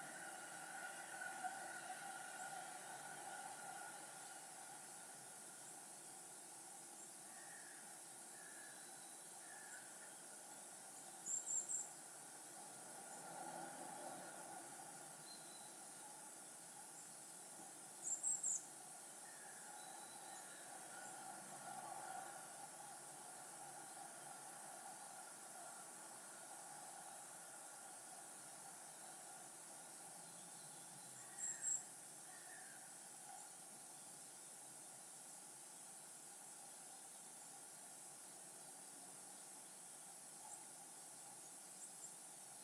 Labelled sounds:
Goldcrest (Regulus regulus)
- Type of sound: call